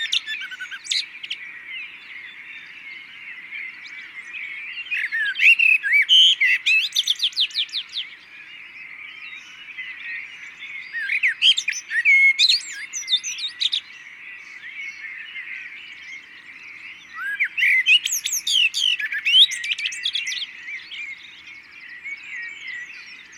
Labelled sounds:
Common Blackbird (Turdus merula)
- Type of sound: song